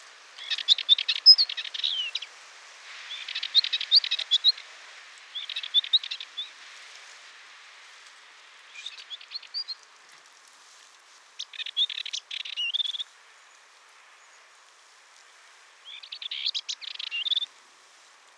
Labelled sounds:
Dartford Warbler (Curruca undata)
- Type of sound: song
- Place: Forêt Domaniale des Trois Pignons (near Milly-la-Forêt), Essonne, Île-de-France, France
- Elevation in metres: 110
- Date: 2020-02-22 07:30